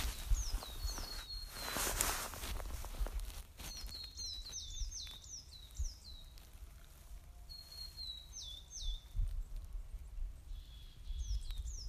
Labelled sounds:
Willow Tit (Poecile montanus)
- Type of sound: song
- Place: Střeň, Olomouc, Olomoucký kraj, Czech Republic
- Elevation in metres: 240
- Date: 2018-01-27 11:30